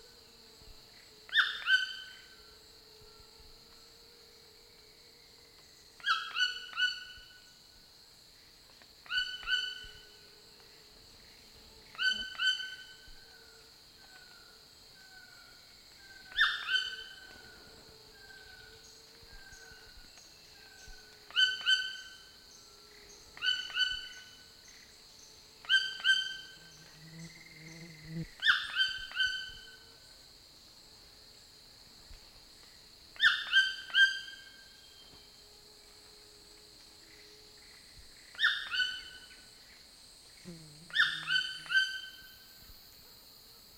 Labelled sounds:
White-throated Toucan (Ramphastos tucanus)